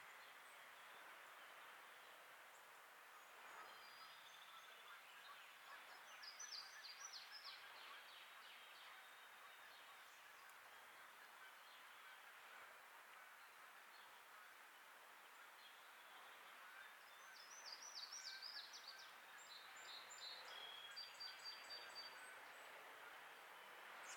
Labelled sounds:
Yellow-throated Warbler (Setophaga dominica)
- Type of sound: song